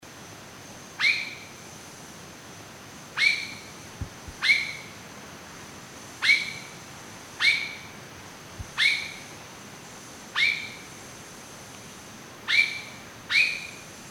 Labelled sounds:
Yellow-bibbed Lory (Lorius chlorocercus)
- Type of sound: call
- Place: mid Baranaigasi Ridge, Makira, Solomon Islands
- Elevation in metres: 550
- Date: 2006-12-04 12:10
- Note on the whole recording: Tape ref. A 234-241, 244-249